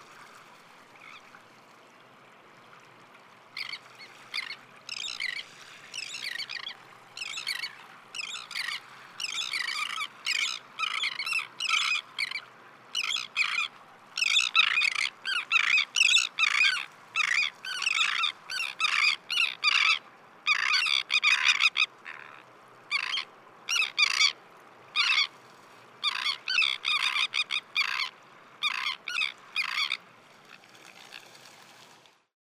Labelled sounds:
Elegant Tern (Thalasseus elegans)